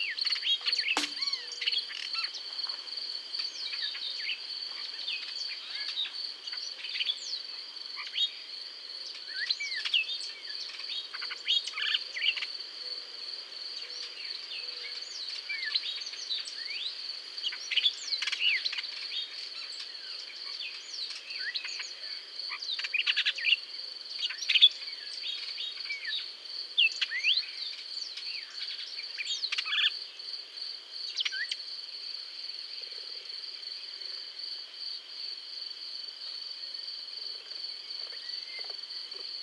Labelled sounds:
Hooded Oriole (Icterus cucullatus)